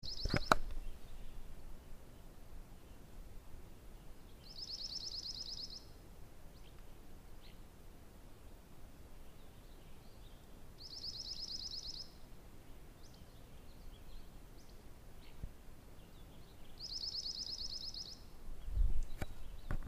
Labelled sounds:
Dark-eyed Junco (Junco hyemalis)
- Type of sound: song
- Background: Warbling Vireo (Vireo gilvus)
- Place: Mill Creek, Tehema County, California, United States
- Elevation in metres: 1200
- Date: 2010-06-17 07:05